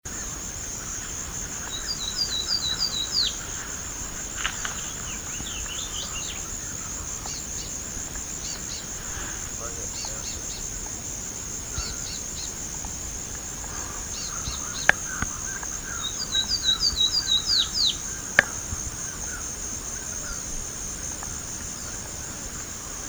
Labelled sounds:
Morelet's Seedeater (Sporophila morelleti)
- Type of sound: call, song
- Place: Rancho Cielito, Tamaulipas, Mexico
- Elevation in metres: 140
- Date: 1991-08-05
- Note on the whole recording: Natural song, calls from male at field edge